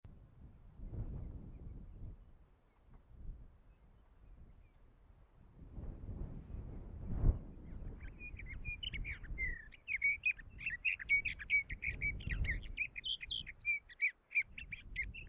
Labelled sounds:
Sage Thrasher (Oreoscoptes montanus)
- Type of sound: song
- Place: Reservoir Creek Rd., Bannack, MT, United States
- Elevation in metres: 1900
- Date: 2013-06-09 12:28
- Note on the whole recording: Song from a male perched on sagebrush. Counter-singing bird may be heard in background, though some of it was edited out when I removed wind noise